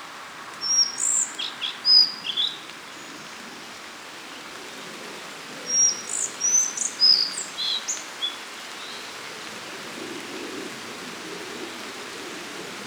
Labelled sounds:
Collared Flycatcher (Ficedula albicollis)
- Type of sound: song